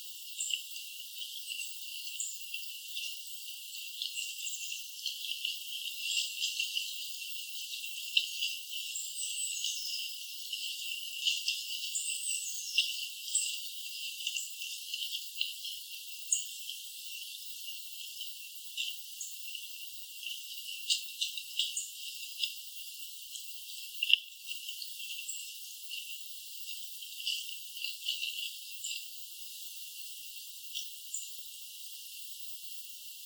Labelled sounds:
Song Thrush (Turdus philomelos)
- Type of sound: call